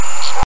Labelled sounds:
Dickcissel (Spiza americana)
- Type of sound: flight call
- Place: Minatitlan, refineria de SAnta Alejandrina, Veracruz, Mexico
- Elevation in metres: 40
- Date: 2015-08-05 04:30